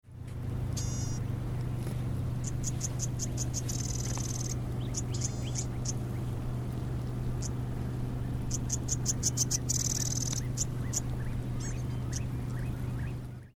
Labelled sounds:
Rock-loving Cisticola (Cisticola emini)
- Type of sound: call, song
- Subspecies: admiralis
- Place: Usman Dam, Abuja Capital Territory, Nigeria
- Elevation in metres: 550
- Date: 2007-08-11 11:45
- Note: Two adults and juveniles, in rocky areas on edge of reservoir, near the dam. Sometimes treated conspecific with Lazy Cisticola C. aberrans, bur vocalisations are different